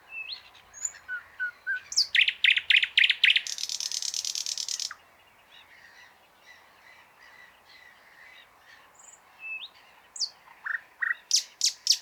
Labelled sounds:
Thrush Nightingale (Luscinia luscinia)
- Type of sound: song